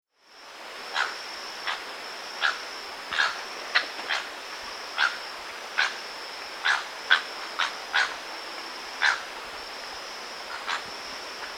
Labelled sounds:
White-headed Wren (Campylorhynchus albobrunneus)